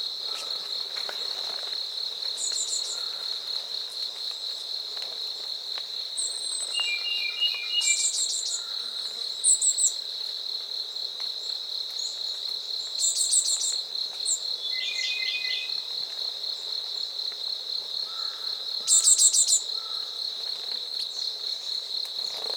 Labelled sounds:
Ryukyu Robin (Larvivora komadori)
- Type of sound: song